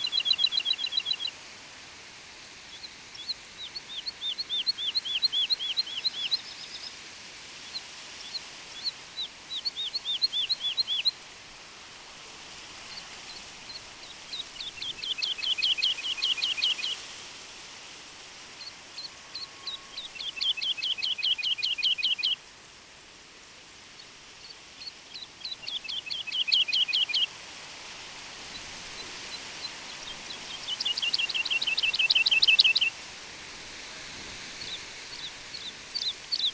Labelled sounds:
Woodlark (Lullula arborea)
- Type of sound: song